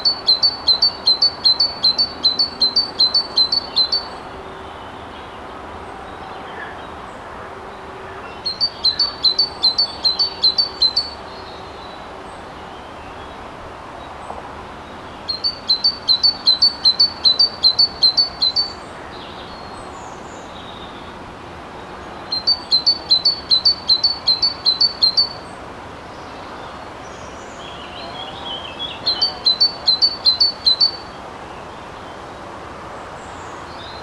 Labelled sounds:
Great Tit (Parus major)
- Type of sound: song